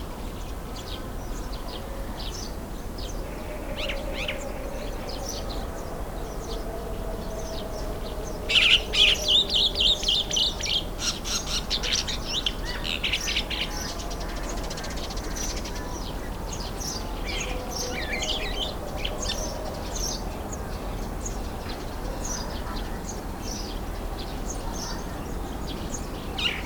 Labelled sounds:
Daurian Starling (Agropsar sturninus)